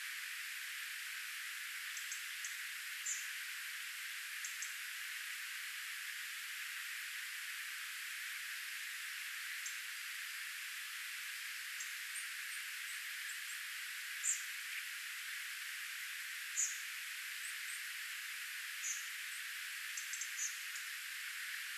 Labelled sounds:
Hawfinch (Coccothraustes coccothraustes)
- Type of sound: call